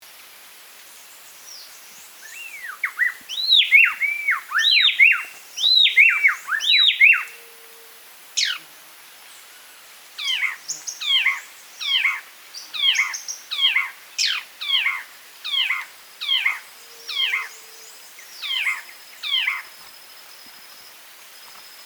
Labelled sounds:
Moustached Wren (Pheugopedius genibarbis)
- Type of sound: song
- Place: Reserva Ecológica de Guapi Açu (REGUA), RJ, Brazil
- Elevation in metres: 30
- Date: 2017-09-18 10:00
- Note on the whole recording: In dense tangle of vines and small trees on edge of early successional forest, about 15ft away